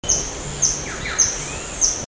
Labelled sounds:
Painted Tody-Flycatcher (Todirostrum pictum)
- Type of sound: song?
- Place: Mijnzorg, Suriname
- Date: 2005-04-24